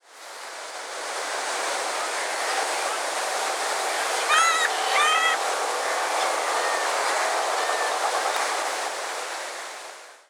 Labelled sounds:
House Crow (Corvus splendens)
- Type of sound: flight call
- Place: East Khwar, Salalah, Oman
- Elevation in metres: 0
- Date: 2022-06-10 07:30